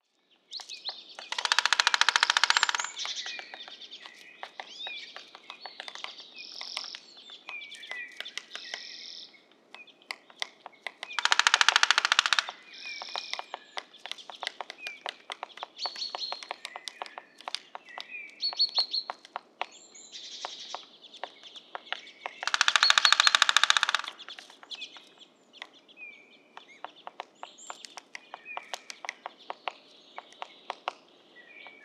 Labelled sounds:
Eurasian Three-toed Woodpecker (Picoides tridactylus)
- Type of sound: drumming, pecking
- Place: Degersjön, Umeå Municipality, Västerbottens län, Sweden
- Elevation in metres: 50
- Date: 2022-03-23 07:00